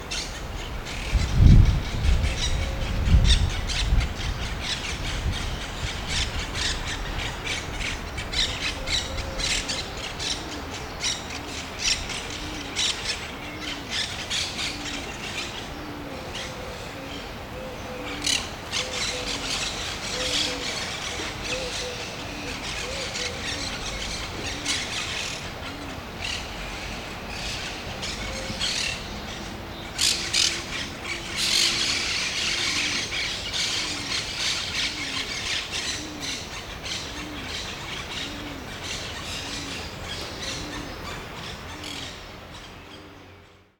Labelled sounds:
Monk Parakeet (Myiopsitta monachus)